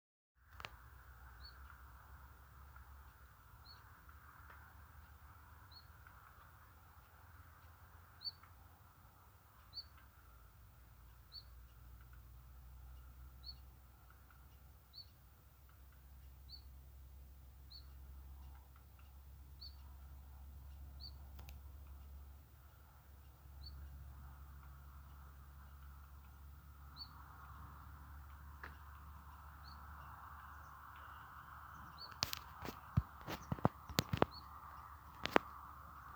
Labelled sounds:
Thrush Nightingale (Luscinia luscinia)
- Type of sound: call
- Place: Moimacco (near Faedis), Province of Udine, Friuli-Venezia Giulia, Italy
- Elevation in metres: 100
- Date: 2022-09-08 18:00
- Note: Bird seen and photographed